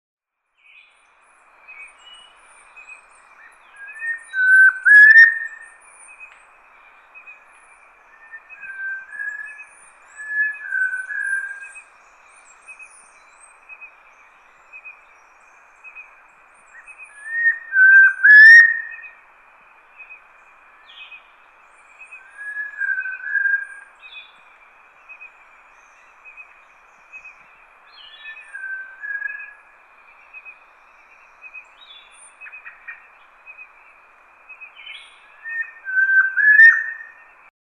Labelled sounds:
Chestnut-crowned Antpitta (Grallaria ruficapilla)
- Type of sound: song
- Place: Pico Humboldt trail, Merida, Venezuela
- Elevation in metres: 2000
- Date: 1997-04-19 08:30
- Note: ID certainty 100%. (Archiv. tape 59 side A track 24 seq. A)